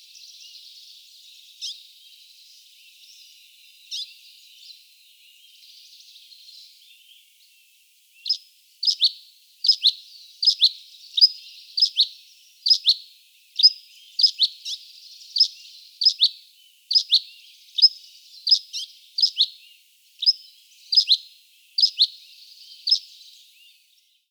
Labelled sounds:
Grey-hooded Sierra Finch (Phrygilus gayi)
- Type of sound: song